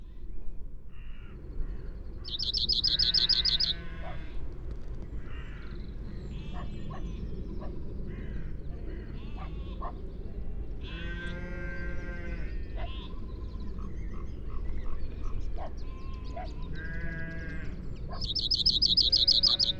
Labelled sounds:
Cirl Bunting (Emberiza cirlus)
- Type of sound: song
- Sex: male
- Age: adult
- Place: RSPB Labrador Bay (near Shaldon), Devon, England, United Kingdom
- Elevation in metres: 130
- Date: 2023-03-18 15:00